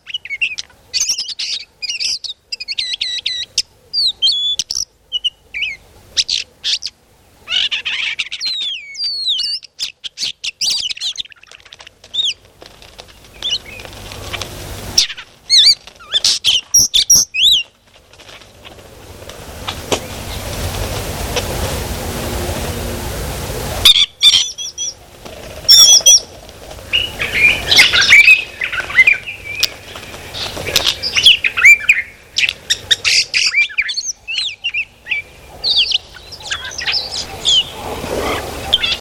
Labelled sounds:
Mocking Cliff Chat (Thamnolaea cinnamomeiventris)
- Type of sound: song